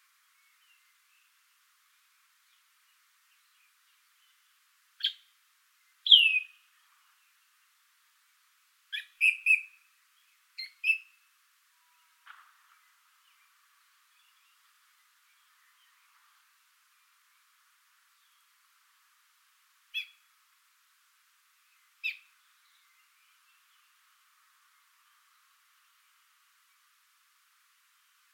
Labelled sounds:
Song Thrush (Turdus philomelos)
- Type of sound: song